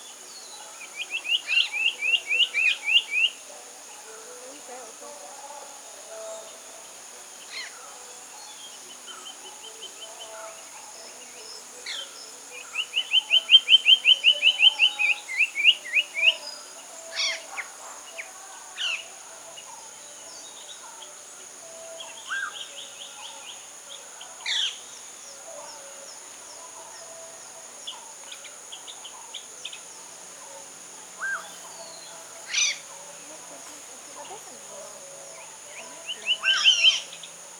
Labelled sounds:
Sri Lanka Woodshrike (Tephrodornis affinis)
- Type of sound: song